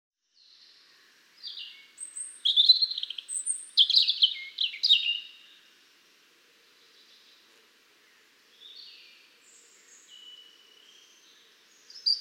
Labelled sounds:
European Robin (Erithacus rubecula)
- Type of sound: song
- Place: Boortmeerbeek, Vlaams-Brabant, Vlaanderen, Belgium
- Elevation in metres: 10
- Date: 2017-07-16 8:15